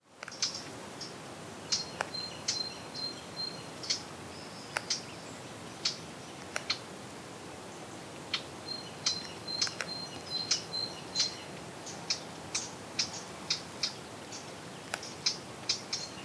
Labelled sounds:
Eurasian Blackcap (Sylvia atricapilla)
- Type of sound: call
- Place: Ribeira da Assêca - Ponte São Domingos, Tavira, Faro, Portugal
- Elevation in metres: 10
- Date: 2022-01-26 17:15